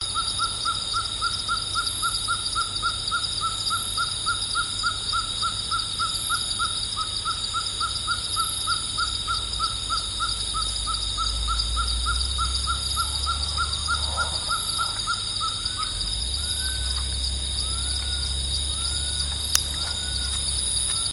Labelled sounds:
Pale-vented Bush-hen (Amaurornis moluccana)
- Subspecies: ruficrissa
- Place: Little Mulgrave, Cairns Regional, Queensland, Australia
- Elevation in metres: 50
- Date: 2020-12-18 19:00
- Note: Contact call in the darkness of early evening. Another Bush Hen in the background